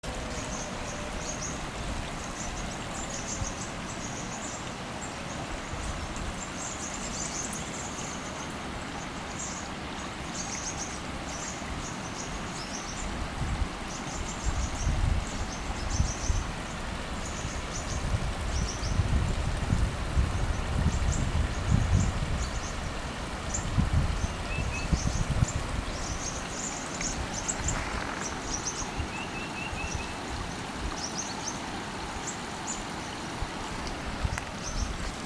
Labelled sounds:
Crimson Sunbird (Aethopyga siparaja)
- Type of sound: call
- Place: Krông Bông, Đắk Lắk, Vietnam
- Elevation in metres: 650
- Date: 2015-12-29 09:00